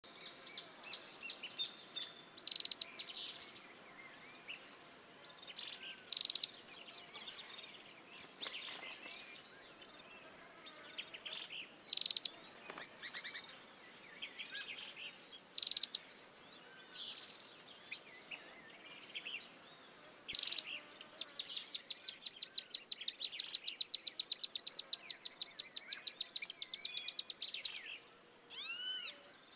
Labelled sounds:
White-crested Tyrannulet (Serpophaga subcristata)
- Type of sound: call
- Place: Manduca trail, Parque Nacional da Lagoa do Peixe, Tavares, Rio Grande do Sul, Brazil
- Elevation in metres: 10
- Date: 2015-01-06 06:05
- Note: Shrubby clump in clearing of restinga forest; clear weather, no wind. Longer recording available from recordist